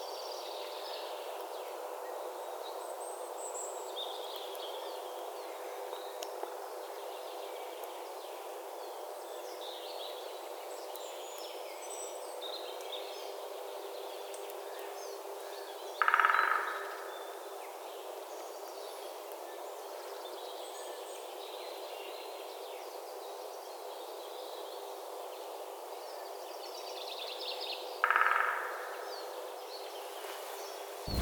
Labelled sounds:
Great Spotted Woodpecker (Dendrocopos major)
- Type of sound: drumming